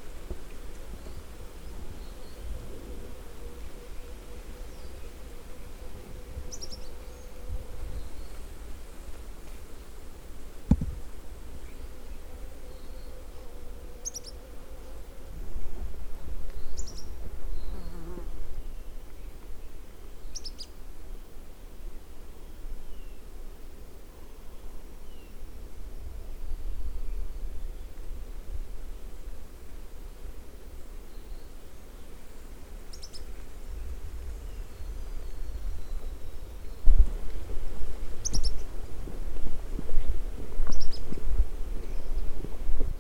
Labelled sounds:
Bay-ringed Tyrannulet (Phylloscartes sylviolus)
- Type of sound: song